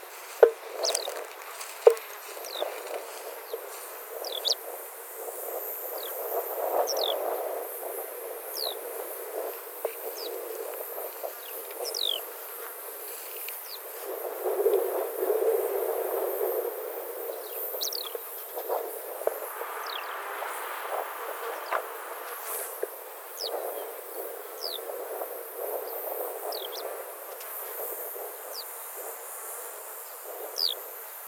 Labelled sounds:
Eurasian Skylark (Alauda arvensis)
- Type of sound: flight call
- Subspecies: kiborti
- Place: Sumiin Khooloï, Khalkhgol, Dornod, Mongolia
- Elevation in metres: 900
- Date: 2019-07-19 11:00
- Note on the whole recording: in stationary flight (alarm call possible?)